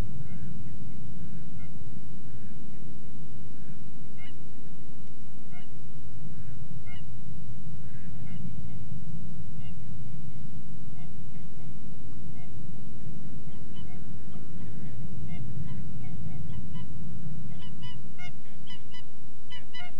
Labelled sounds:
Whooper Swan (Cygnus cygnus)
- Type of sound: nocturnal flight call